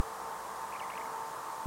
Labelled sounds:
Eurasian Skylark (Alauda arvensis)
- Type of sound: flight call
- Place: Maarn, Utrechtse Heuvelrug, Utrecht, Netherlands
- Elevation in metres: 10
- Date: 2018-03-06 03:30